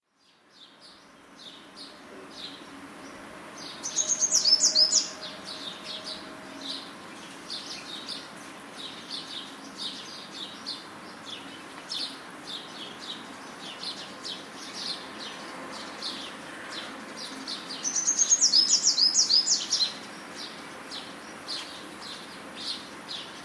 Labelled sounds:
Purple Sunbird (Cinnyris asiaticus)
- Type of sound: song
- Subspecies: brevirostris
- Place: Bandar Abbas, Hormozgan Province, Iran
- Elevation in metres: 20
- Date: 2019-04-29 12:30